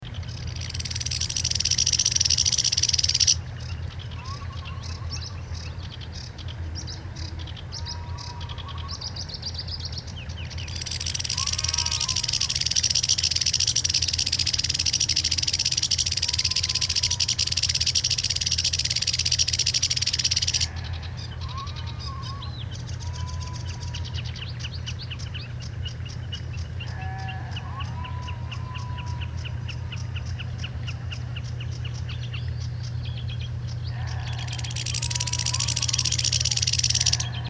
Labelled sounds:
Common Grasshopper Warbler (Locustella naevia)
- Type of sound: song
- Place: Vaage, Sandsöy, Möre og Romsdal, Norway
- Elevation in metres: 6
- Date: 2014-05-28 01:15
- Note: A bird with an aberrant song